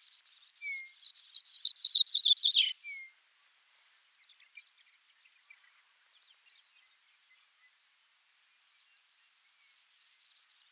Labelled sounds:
Sprague's Pipit (Anthus spragueii)
- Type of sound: flight song